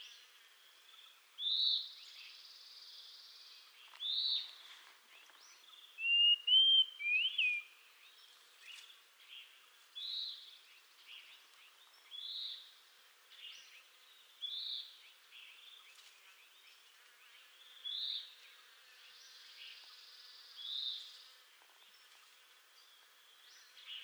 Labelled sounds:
Greater Pewee (Contopus pertinax)
- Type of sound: song